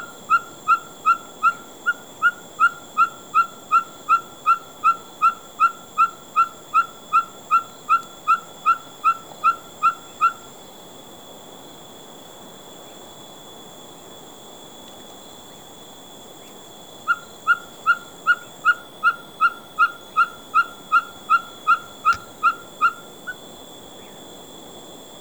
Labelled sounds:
Ferruginous Pygmy Owl (Glaucidium brasilianum)
- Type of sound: call